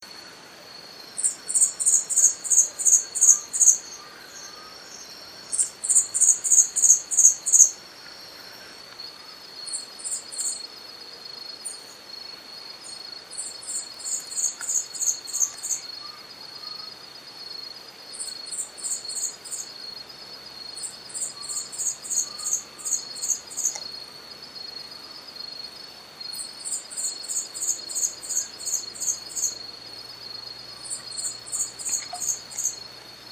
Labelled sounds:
Glittering-throated Emerald (Chionomesa fimbriata)
- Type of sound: song
- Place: Silvânia, Goiás, Floresta Nacional de Silvânia., Brazil
- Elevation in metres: 950
- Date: 2022-03-11 5:54